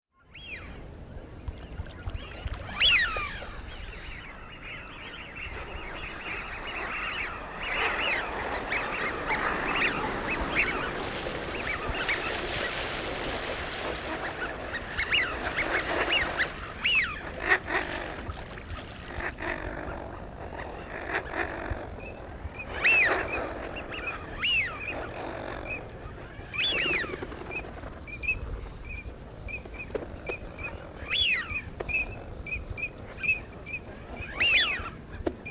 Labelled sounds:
Eurasian Wigeon (Mareca penelope)